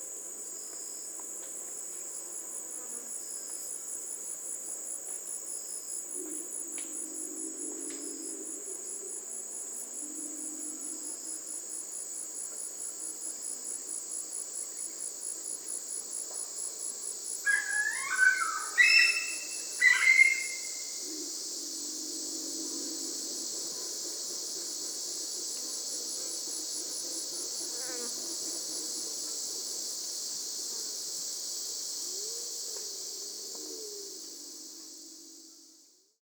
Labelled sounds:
Dusky Megapode (Megapodius freycinet)
- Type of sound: song